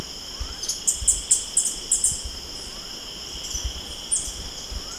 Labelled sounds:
Yellow-throated Bush Tanager (Chlorospingus flavigularis)
- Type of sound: call
- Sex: female, male
- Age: adult
- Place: Plataforma, San Martin, Peru
- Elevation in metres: 1600
- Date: 2022-11-09 07:00